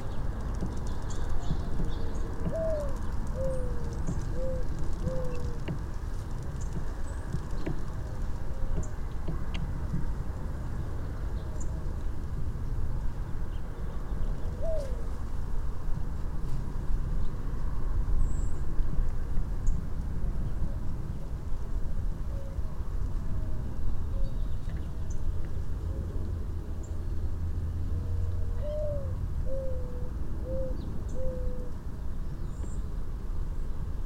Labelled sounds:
Mourning Dove (Zenaida macroura)
- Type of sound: song